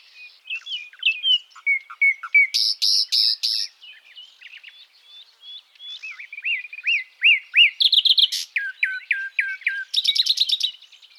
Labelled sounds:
Common Nightingale (Luscinia megarhynchos)
- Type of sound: song